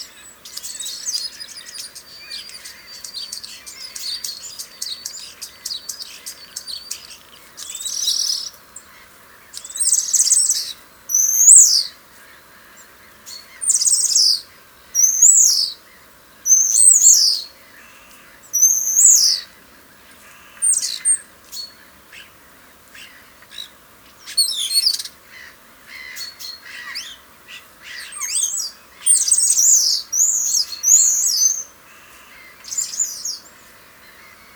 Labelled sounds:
Common Starling (Sturnus vulgaris)